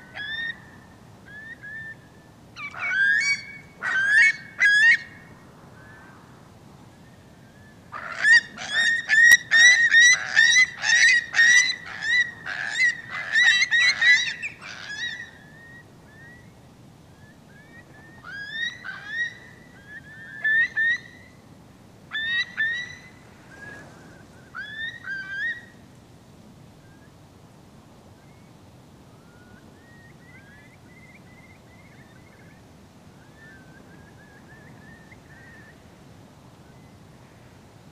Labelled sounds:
Eurasian Curlew (Numenius arquata)
- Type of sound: nocturnal flight call